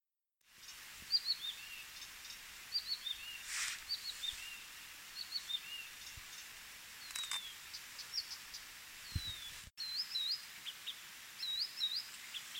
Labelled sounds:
Blyth's Reed Warbler (Acrocephalus dumetorum)
- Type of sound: song
- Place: Kinda Municipality, Östergötlands län, Sweden
- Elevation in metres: 90
- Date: 2020-06-30 00:05